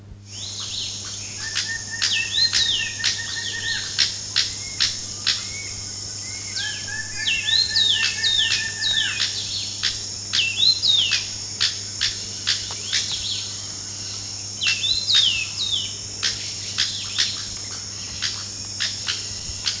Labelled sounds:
White-winged Shrike-Tanager (Lanio versicolor)
- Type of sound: song
- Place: Cocha Cashu Biological Station, Manu National Park, Peru
- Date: 2001-09-23
- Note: Response to playback. Bird approached on playback. songs after pbk. Habitat: Evergreen lowland forest, Flood plain forest. Ref: CC9A540